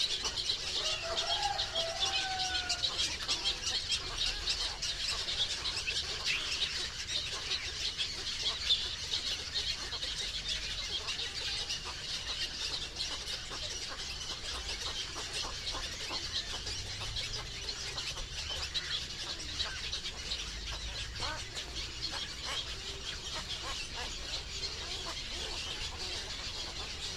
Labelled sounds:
Western Cattle Egret (Bubulcus ibis)